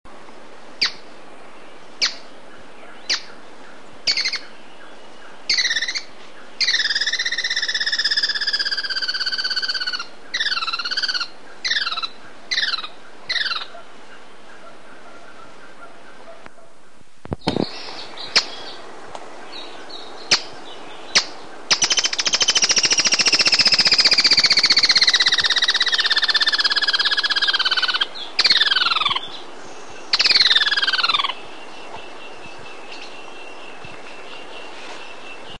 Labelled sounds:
Ash-colored Tapaculo (Myornis senilis)
- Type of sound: call, song
- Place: R. N. Rio Blanco, Caldas, Colombia
- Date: 1997-10-08 00:00
- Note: scores for song